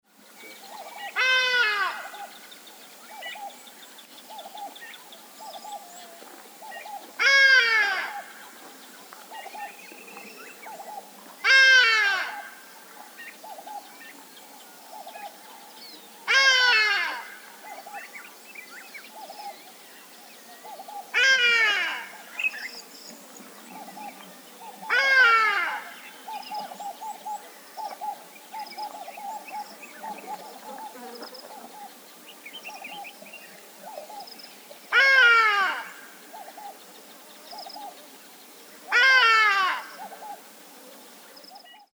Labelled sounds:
Hadada Ibis (Bostrychia hagedash)
- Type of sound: flight call
- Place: Bugungu Airstrip, Murchinson Falls National Park, Uganda
- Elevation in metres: 750
- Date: 2015-03-12 07:52